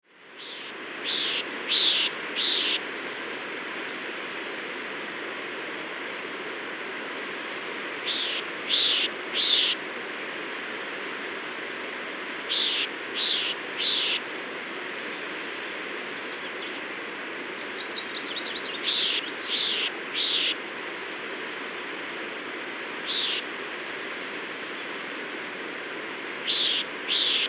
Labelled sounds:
Corsican Nuthatch (Sitta whiteheadi)
- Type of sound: alarm call
- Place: Georges de la Restonica, Corsica, France
- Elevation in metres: 850
- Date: 2018-04-06 13:44